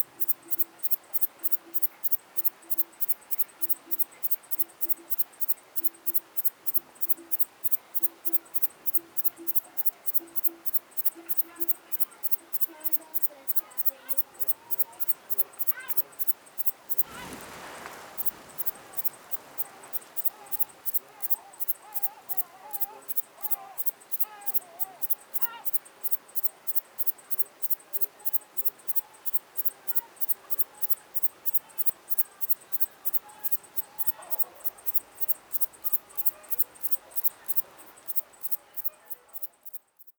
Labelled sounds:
Platycleis intermedia
- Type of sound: calling song